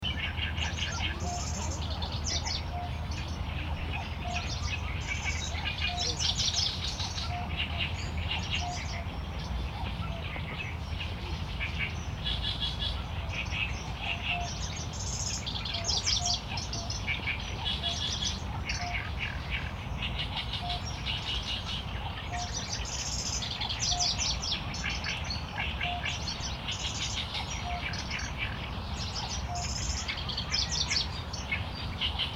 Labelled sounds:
Pallas's Grasshopper Warbler (Helopsaltes certhiola)
- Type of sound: song
- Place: Olympic Forest Park, Beijing, China
- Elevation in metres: 40
- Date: 2022-05-29 06:30
- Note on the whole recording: zoom h5 & ntg5